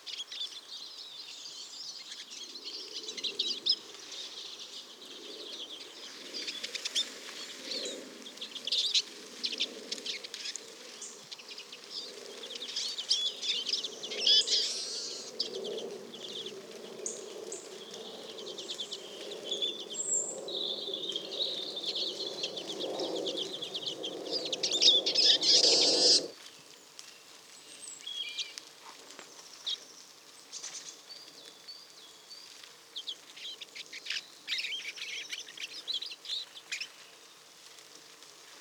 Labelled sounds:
Lesser Redpoll (Acanthis cabaret)